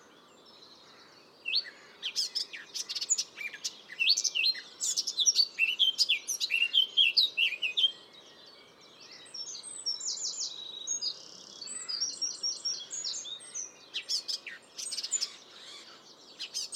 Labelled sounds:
Eurasian Blackcap (Sylvia atricapilla)
- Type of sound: song